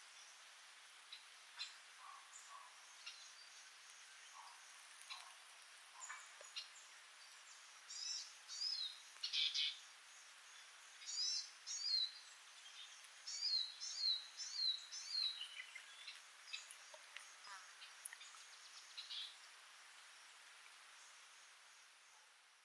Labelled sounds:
White-bellied Tit (Melaniparus albiventris)
- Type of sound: call